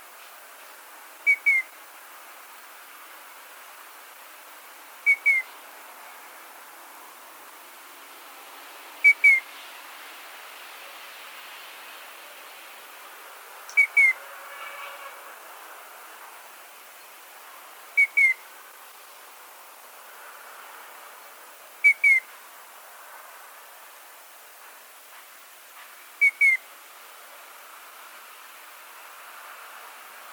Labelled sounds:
Bolivian Antpitta (Grallaria cochabambae)
- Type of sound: song